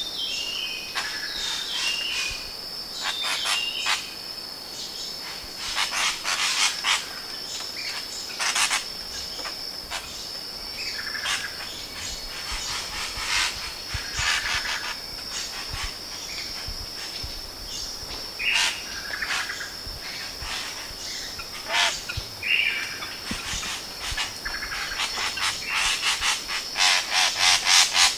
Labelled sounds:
Red-throated Ant Tanager (Habia fuscicauda)
- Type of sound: call